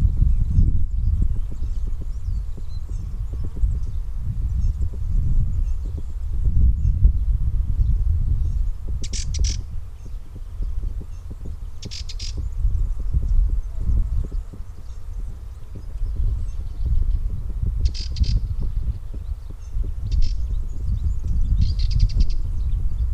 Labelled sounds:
Sardinian Warbler (Curruca melanocephala)